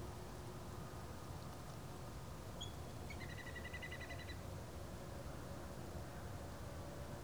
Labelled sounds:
Little Grebe (Tachybaptus ruficollis)
- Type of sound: call, flight call, nocturnal flight call
- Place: Arrondissement de la Rochelle (near Saint-Xandre), Charente-Maritime, Nouvelle-Aquitaine, France
- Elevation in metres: 20
- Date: 2024-02-13 05:19